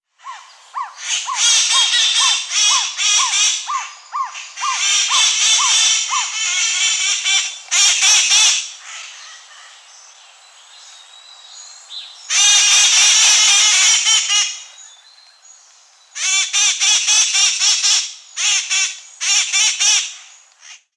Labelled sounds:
Red-masked Parakeet (Psittacara erythrogenys)
- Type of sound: call
- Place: Machalilla NP, Manabí, Ecuador
- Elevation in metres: 0
- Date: 1993-12-30 09:00
- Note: ID certainty 100%. (Archiv. tape 24 side A track 27 seq. B)